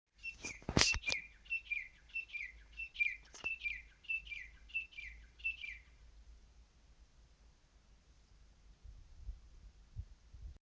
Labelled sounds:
Grey Francolin (Ortygornis pondicerianus)
- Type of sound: call
- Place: Mayureshwar Sanctuary, Pune, Maharashtra, India
- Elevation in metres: 650
- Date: 2016-01-22 12:00